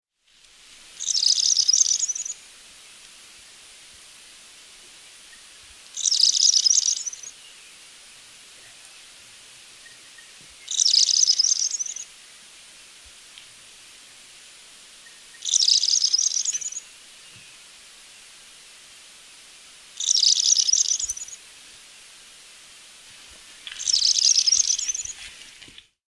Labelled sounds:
Black Flowerpiercer (Diglossa humeralis)
- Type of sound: song
- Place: Nevada del Ruiz, Caldas/Tolima border region, Colombia
- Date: 2011-02-10 08:00